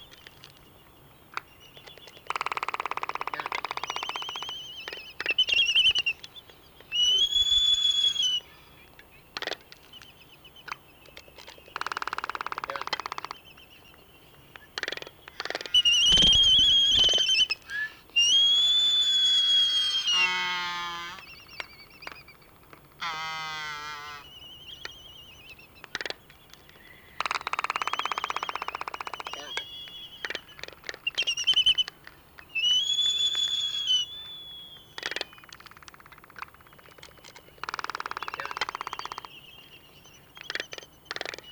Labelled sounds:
Laysan Albatross (Phoebastria immutabilis)